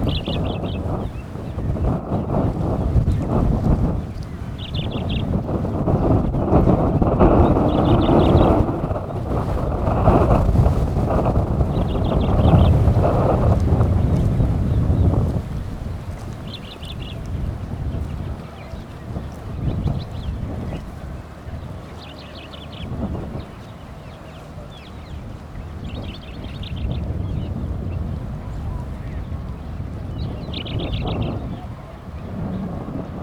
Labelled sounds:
Sahel Bush Sparrow (Gymnoris dentata)
- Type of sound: song